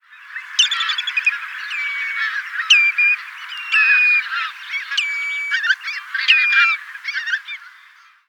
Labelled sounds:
Common Redshank (Tringa totanus)
- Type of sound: flight call
- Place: Eidsbotn, Levanger, Nord-Trøndelag, Norway
- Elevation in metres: 0
- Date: 2015-05-12 07:30
- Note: Three birds feeding in a field